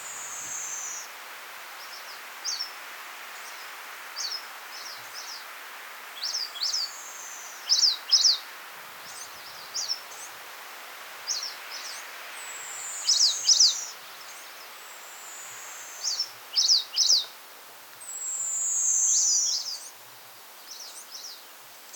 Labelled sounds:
Hume's Leaf Warbler (Phylloscopus humei)
- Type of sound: call